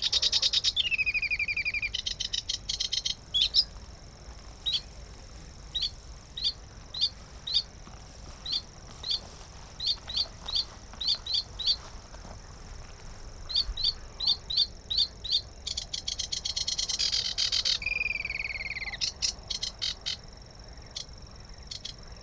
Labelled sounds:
Sedge Warbler (Acrocephalus schoenobaenus)
- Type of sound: song